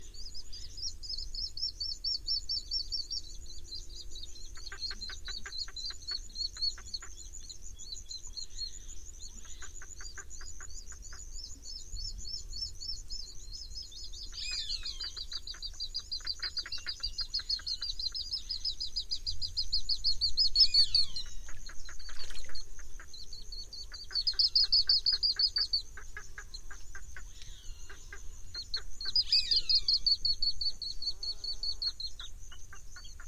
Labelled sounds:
Least Grebe (Tachybaptus dominicus)
- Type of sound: begging call
- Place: Veracruz, Mexico
- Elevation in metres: 30
- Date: 2014-01-13 14:00